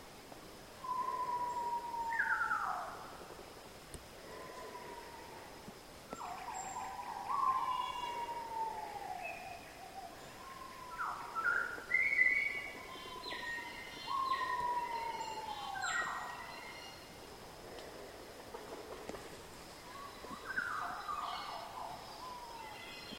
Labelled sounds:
Rusty Pitohui (Pseudorectes ferrugineus)
- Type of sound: call
- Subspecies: clarus
- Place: Lookout Trail, Varirata NP, Kairuku-Hiri, Central Province, Papua New Guinea
- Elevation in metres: 750
- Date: 2014-06-25 09:30
- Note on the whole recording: Loud Hooded Butcherbird at start, and Pheasant Pigeon and someone imitating same scattered throughout, also Papuan Spangled Drongo calling